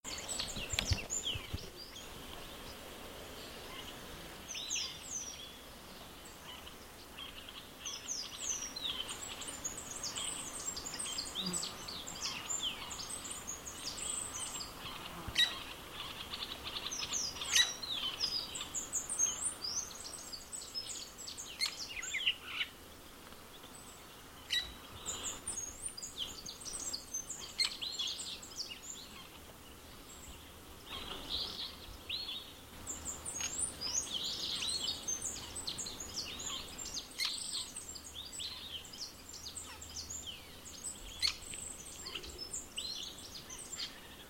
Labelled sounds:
Forest Canary (Crithagra scotops)
- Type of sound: song
- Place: Kirkwood, Western District, Eastern Cape, South Africa
- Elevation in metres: 260
- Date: 2016-05-14 11:30